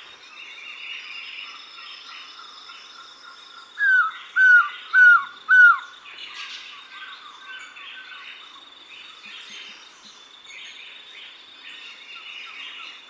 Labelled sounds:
Black-throated Trogon (Trogon rufus)
- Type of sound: song